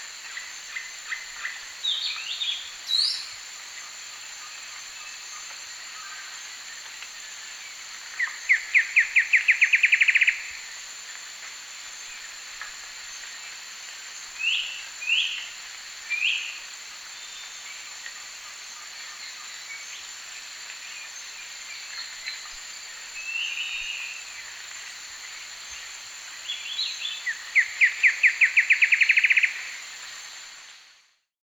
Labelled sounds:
Dugand's Antwren (Herpsilochmus dugandi)